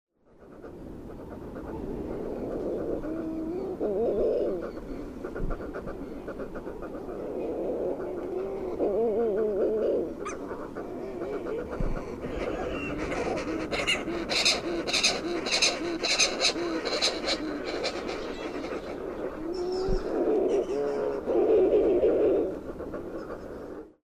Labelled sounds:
Short-tailed Shearwater (Ardenna tenuirostris)
- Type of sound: call
- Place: The Neck Rookery, Bruny, Tasmania, Australia
- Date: 2023-10-30 20:00